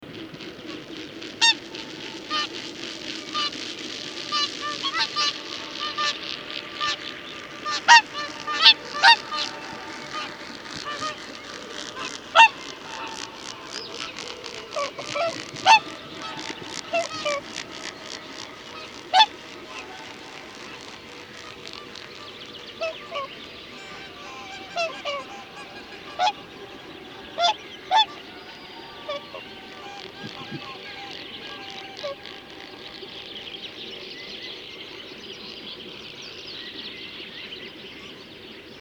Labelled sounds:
Whooper Swan (Cygnus cygnus)
- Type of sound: call
- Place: Magderud, Beateberg, Västergötland, Sweden
- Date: 2011-04-02 09:21
- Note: 4 adults flying at about 100 metre away,about twice as long as XC84276. See forum 2413